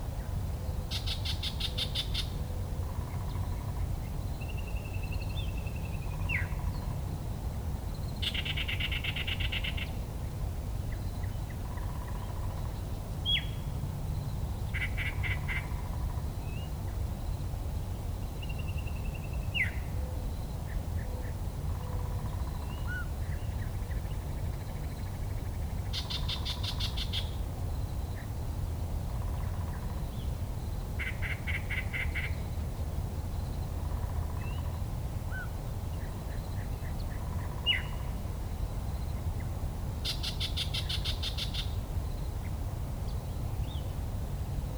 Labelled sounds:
Yellow-breasted Chat (Icteria virens)
- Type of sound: song